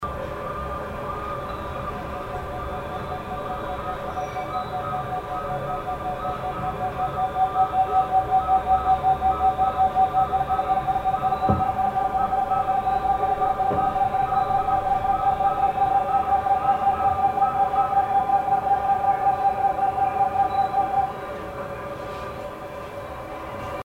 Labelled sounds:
Rufescent Screech Owl (Megascops ingens)
- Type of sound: song
- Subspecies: colombianus
- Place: Parque Natural Tatama, Colombia
- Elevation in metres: 2400
- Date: 2013-03-26 19:00